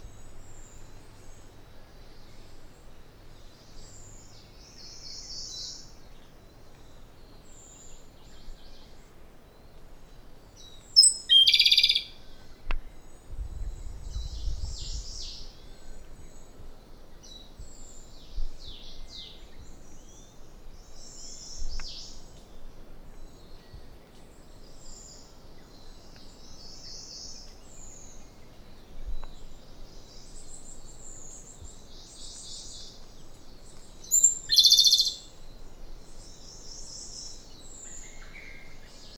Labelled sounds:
Japanese Robin (Larvivora akahige)
- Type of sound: song